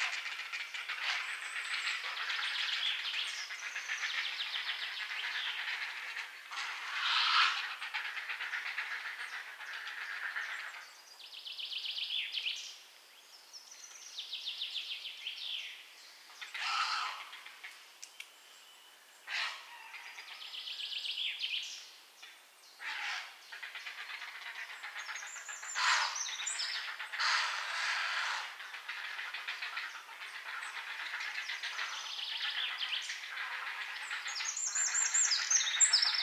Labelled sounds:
Grey Heron (Ardea cinerea)